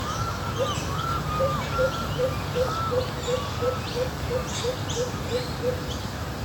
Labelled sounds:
Pheasant Coucal (Centropus phasianinus)
- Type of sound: call
- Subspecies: phasianinus
- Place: Bundaberg Central, Bundaberg Regional, Queensland, Australia
- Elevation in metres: 10
- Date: 2020-09-29 07:07